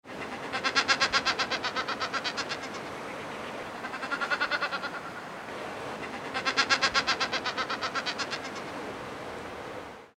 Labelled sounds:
Peruvian Booby (Sula variegata)
- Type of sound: call, flight call
- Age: adult
- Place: Algarrobo, San Antonio Province, Valparaíso, Chile
- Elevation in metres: 10
- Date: 2021-03-03 19:00